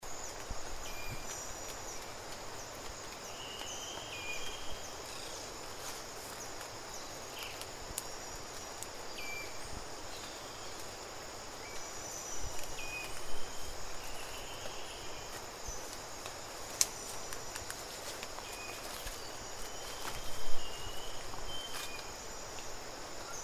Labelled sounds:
Tawny-winged Woodcreeper (Dendrocincla anabatina)
- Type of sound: call
- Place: Reserva de la Biosfera Río Plátano - Casa de Tabla, Colon, Honduras
- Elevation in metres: 360
- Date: 2015-07-06 07:00